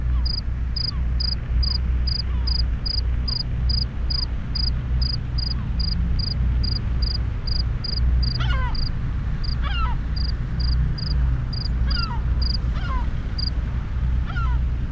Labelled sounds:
Two-spotted Cricket (Gryllus bimaculatus)
- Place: Lampedusa e Linosa, Free municipal consortium of Agrigento, Sicily, Italy
- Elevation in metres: 0
- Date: 2023-10-25 07:30